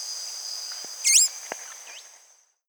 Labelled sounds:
Blue-grey Tanager (Thraupis episcopus)
- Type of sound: flight call
- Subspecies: coelestis
- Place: Sani Lodge, Sucumbíos, Ecuador
- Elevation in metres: 240
- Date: 2019-06-09 17:00